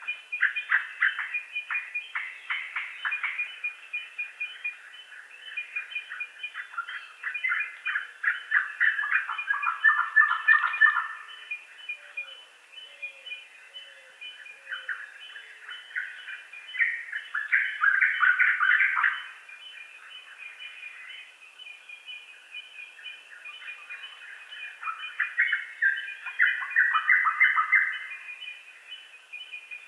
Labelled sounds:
Western Nicator (Nicator chloris)
- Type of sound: song